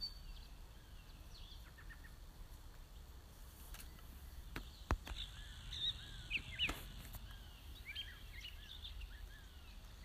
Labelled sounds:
Grey Catbird (Dumetella carolinensis)
- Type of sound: song